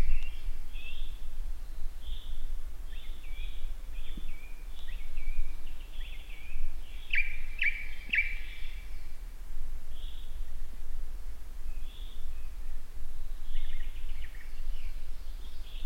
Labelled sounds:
Ring Ouzel (Turdus torquatus)
- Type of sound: song